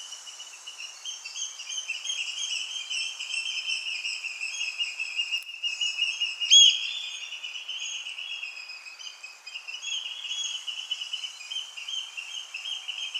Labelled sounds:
Eurasian Oystercatcher (Haematopus ostralegus)